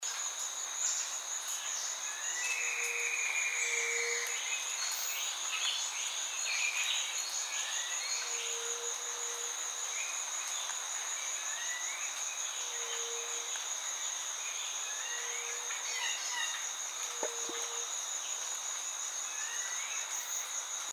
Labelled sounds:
Unicolored Thrush (Turdus haplochrous)
- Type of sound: call
- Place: La Habana, El Cutal, Beni dept., Bolivia
- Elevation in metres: 150
- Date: 2013-09-06 10:30
- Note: Distant mewing calls (purer and higher-pitched than in my previous recordings) from two unseen birds (1-7m up) in understory of gallery forest. Natural calls